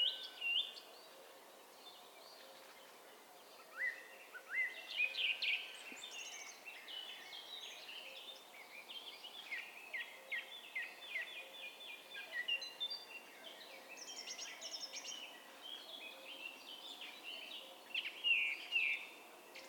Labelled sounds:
Song Thrush (Turdus philomelos)
- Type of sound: song